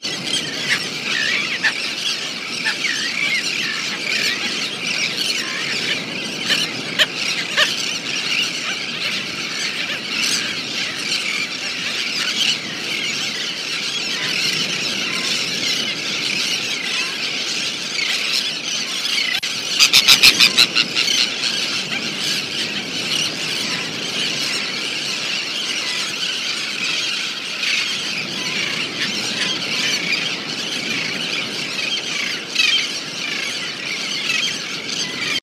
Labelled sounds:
Cabot's Tern (Thalasseus acuflavidus)
- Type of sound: alarm call, call
- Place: Curlew Island, Breton Sound NWR, Plaquemines Parish, United States
- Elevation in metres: 0
- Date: 2015-07-10 15:00